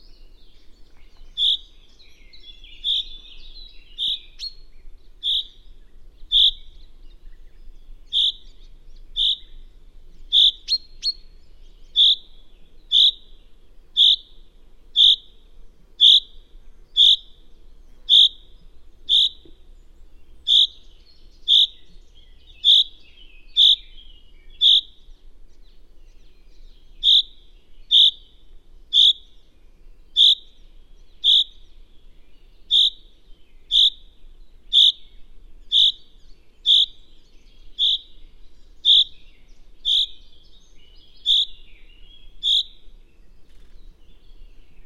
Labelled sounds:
Common Chaffinch (Fringilla coelebs)
- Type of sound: call